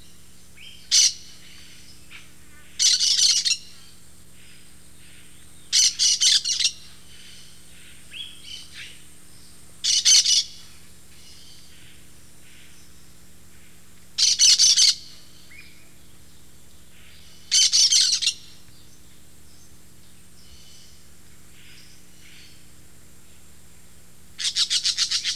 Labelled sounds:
Tui Parakeet (Brotogeris sanctithomae)
- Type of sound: call